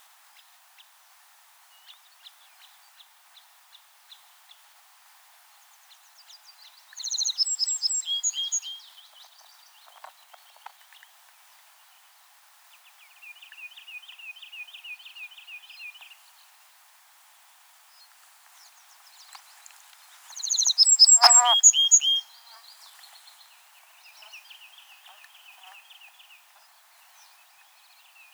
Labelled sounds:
Little Bunting (Emberiza pusilla)
- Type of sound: song